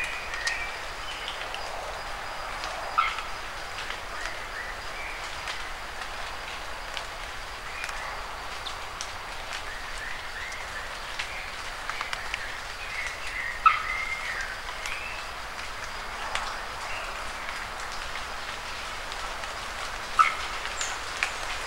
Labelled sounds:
Bearded Bellbird (Procnias averano)
- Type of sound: song